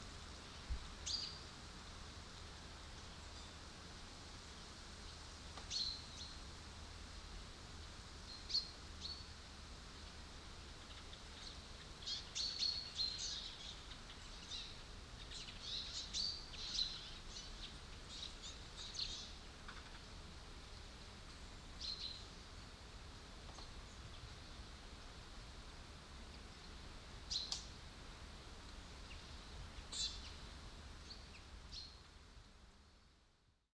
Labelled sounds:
Brambling (Fringilla montifringilla)
- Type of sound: call